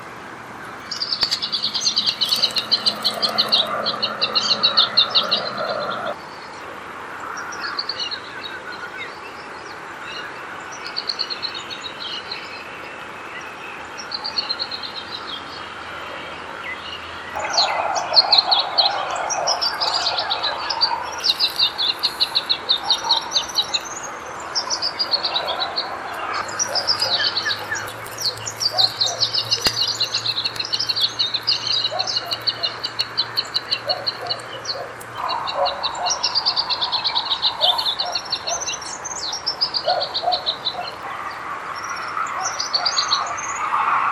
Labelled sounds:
Southern Yellowthroat (Geothlypis velata)
- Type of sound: song
- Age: adult
- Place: Setor Samambaia, mata seca, perto da UFG-Agronomia, Goiânia-Goiás, Brazil
- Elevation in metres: 750
- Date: 2020-06-18 6:46